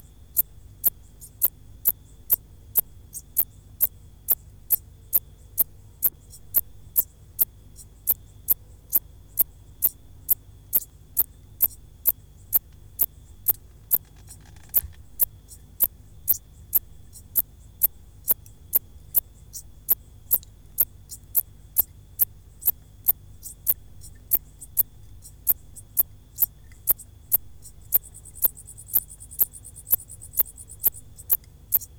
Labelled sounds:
Cyclades Marbled Bush-cricket (Eupholidoptera kykladica)
- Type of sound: calling song
- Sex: male
- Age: adult
- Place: Kikladhes: Andros, north of Vourkoti (24° 52' E, 37° 52' N), coll. K.-G. Heller, M. Volleth, location: loc_HEL03015, Greece
- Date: 2005-08-08
- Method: studio recording
- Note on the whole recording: original filename: EUKY0306.wav, oder CH6237 - siehe Protokoll